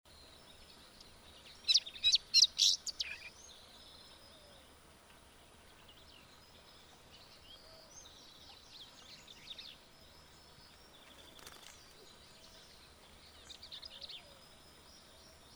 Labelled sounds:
Song Sparrow (Melospiza melodia)
- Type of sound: subsong
- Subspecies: fallax
- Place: San Bernardino National Wildlife Refuge, Cochise County, Arizona, United States
- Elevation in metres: 1100
- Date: 2010-09-02 07:54
- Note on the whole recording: fledged immature; divided cut, 1st part